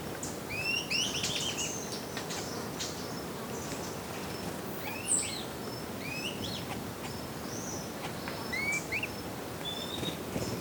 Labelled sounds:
Bicolored Antbird (Gymnopithys bicolor)
- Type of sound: call